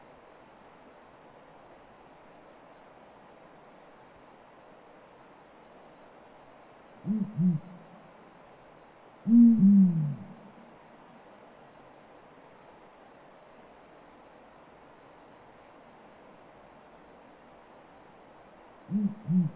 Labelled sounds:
Blakiston's Fish Owl (Bubo blakistoni)
- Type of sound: duet